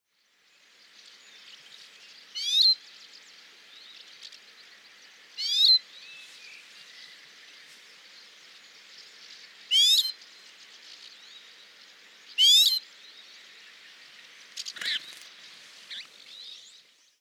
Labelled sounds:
Rock Sparrow (Petronia petronia)
- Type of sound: call
- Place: Campiña (near Andújar), Jaén, Andalucía, Spain
- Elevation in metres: 300
- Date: 2019-04-13 10:00